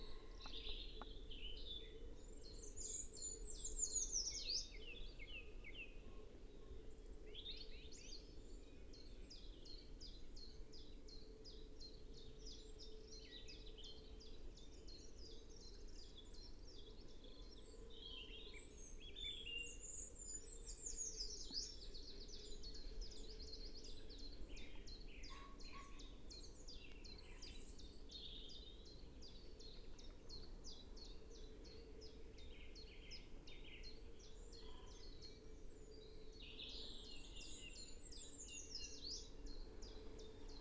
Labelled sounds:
Eurasian Treecreeper (Certhia familiaris)
- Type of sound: song
- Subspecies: britannica
- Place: Ryedale District, (near West Lutton), North Yorkshire, England, United Kingdom
- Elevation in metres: 100
- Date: 2019-04-14 06:44
- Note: Treecreeper song ... not filtered ... parabolic ... background noise